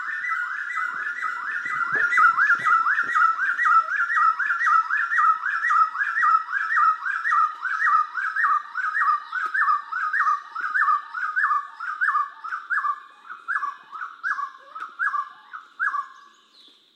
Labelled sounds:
Gorgeted Wood Quail (Odontophorus strophium)
- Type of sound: song
- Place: Reinita Cielo Azul ProAves Reserve, Santander, Colombia
- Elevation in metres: 1400
- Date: 2016-12-24 06:30